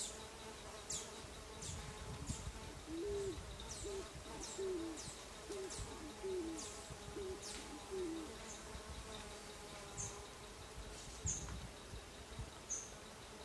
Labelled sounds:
Scaled Pigeon (Patagioenas speciosa)
- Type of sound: song